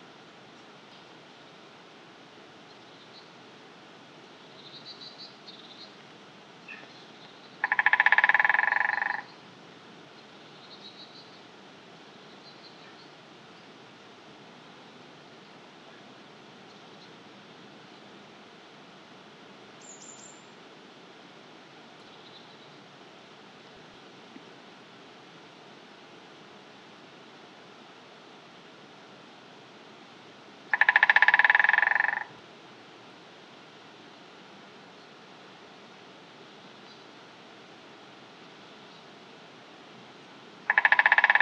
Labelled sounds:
White-backed Woodpecker (Dendrocopos leucotos)
- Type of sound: drumming